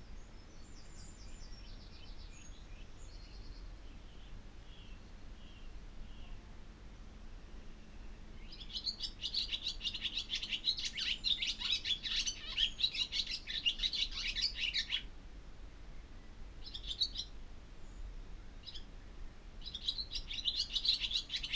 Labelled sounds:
Barn Swallow (Hirundo rustica)
- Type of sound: song